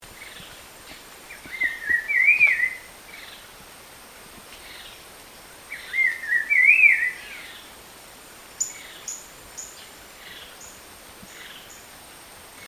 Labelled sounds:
Slate-colored Grosbeak (Saltator grossus)
- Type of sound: call, song, soft song
- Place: Cristalino Jungle Lodge-Francisco Trail, Alta Floresta, State of Mato Grosso, Brazil
- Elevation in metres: 260
- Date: 2018-11-07 11:00